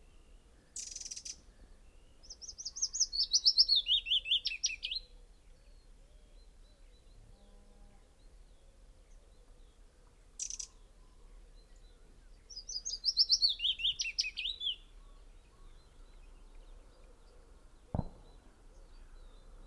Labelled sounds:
Willow Warbler (Phylloscopus trochilus)
- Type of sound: song